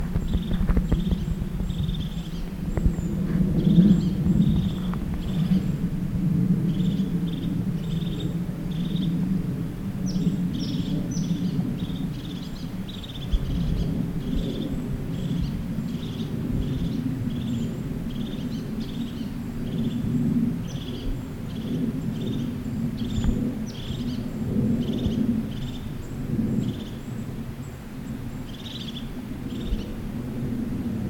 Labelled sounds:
European Crested Tit (Lophophanes cristatus)
- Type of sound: alarm call
- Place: Altenkirchen (near Werkhausen), Cologne, Rhineland-Palatinate, Germany
- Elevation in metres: 360
- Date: 2022-01-30 17:00
- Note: birds reacting on Pygmy Owl playback